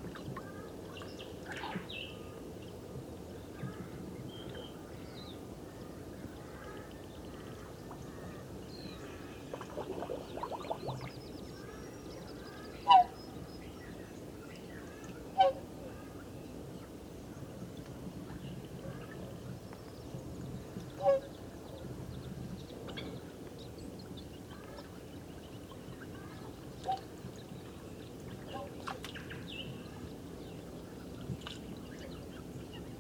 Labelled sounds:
Black Swan (Cygnus atratus)
- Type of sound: call